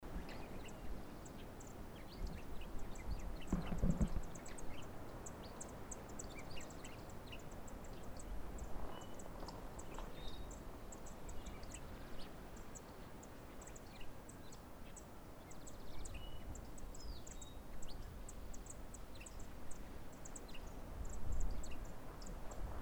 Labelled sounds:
Citron-headed Yellow Finch (Sicalis luteocephala)
- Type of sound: call
- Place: Rio Seco, Yavi, Jujuy, Argentina
- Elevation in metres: 3500
- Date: 2012-02-14 16:00